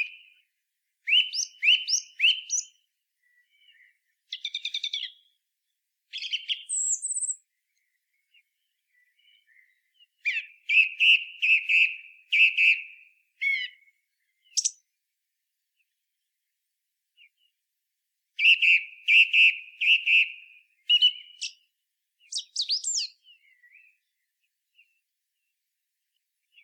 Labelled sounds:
Song Thrush (Turdus philomelos)
- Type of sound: song